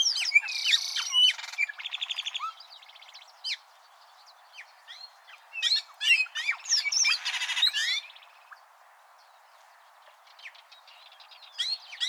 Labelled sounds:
Austral Blackbird (Curaeus curaeus)
- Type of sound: song